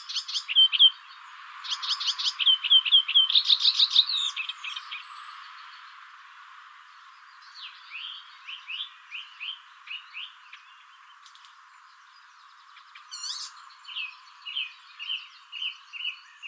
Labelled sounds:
Icterine Warbler (Hippolais icterina)
- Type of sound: song